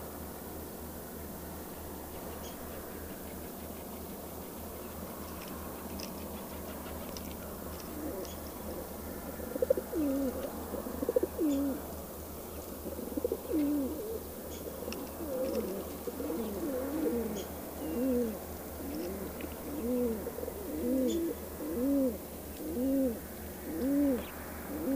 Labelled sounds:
Rock Dove (Columba livia)